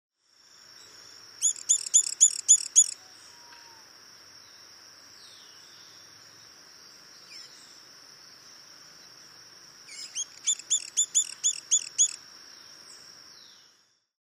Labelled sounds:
Shining-green Hummingbird (Chrysuronia goudoti)
- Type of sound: song
- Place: El Encanto Lodge, Palestina, Huila, Colombia
- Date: 2021-11-15 16:00